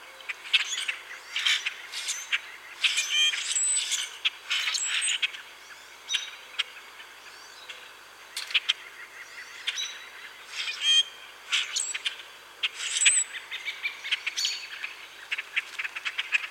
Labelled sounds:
Common Grackle (Quiscalus quiscula)